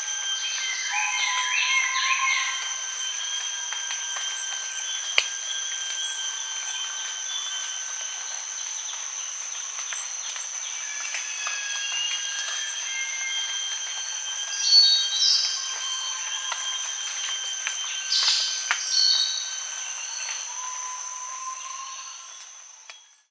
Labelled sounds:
Blue-rumped Parrot (Psittinus cyanurus)
- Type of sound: flight call, song
- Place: Jenut Muda, Taman Negara Pahang, Malaysia
- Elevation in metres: 90
- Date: 2010-08-09 09:00